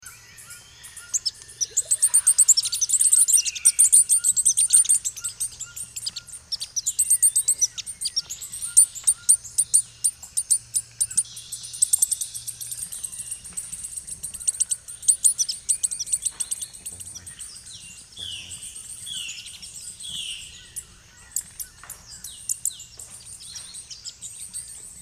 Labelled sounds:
Opal-rumped Tanager (Tangara velia)
- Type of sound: call
- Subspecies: iridina
- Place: Yasuní Research Station, Parque Nacional Yasuní, Orellana, Ecuador
- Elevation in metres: 250
- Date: 2010-08-22 07:12